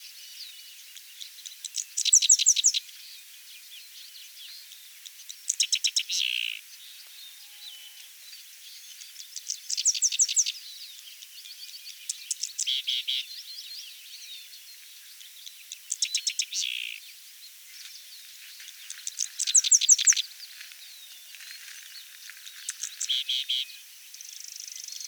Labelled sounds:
Grass Wren (Cistothorus platensis)
- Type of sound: song
- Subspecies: tinnulus
- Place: Tláhuac (near Ciudad de México), Ciudad de México, Mexico
- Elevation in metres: 2200
- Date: 2020-07-14 07:30